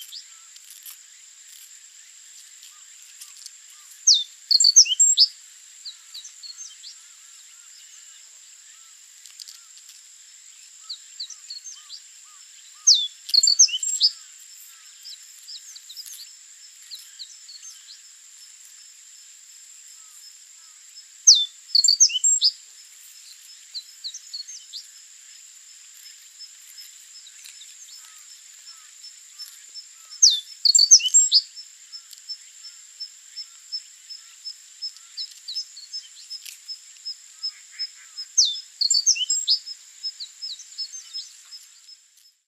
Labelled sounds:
Japanese Reed Bunting (Emberiza yessoensis)
- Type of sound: song